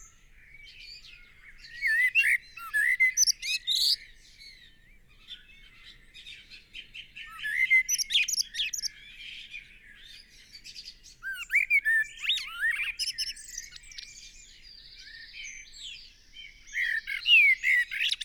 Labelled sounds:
Common Blackbird (Turdus merula)
- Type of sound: song